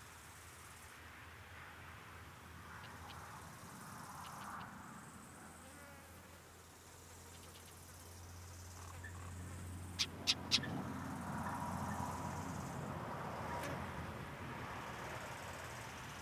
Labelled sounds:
Red-backed Shrike (Lanius collurio)